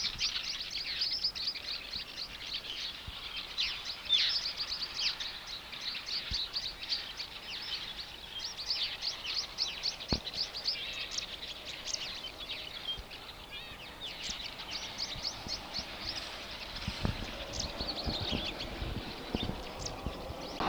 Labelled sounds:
South African Cliff Swallow (Petrochelidon spilodera)
- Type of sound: call